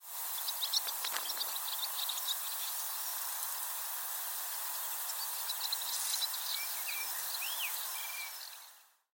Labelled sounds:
Barn Swallow (Hirundo rustica)
- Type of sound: flight song
- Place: Pinhal da Gelfa (near Vila Praia de Âncora), Caminha, Viana do Castelo, Portugal
- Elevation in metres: 10
- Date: 2022-04-03 11:56